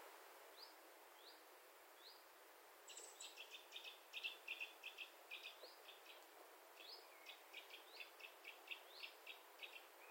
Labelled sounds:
Common Chiffchaff (Phylloscopus collybita)
- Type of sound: call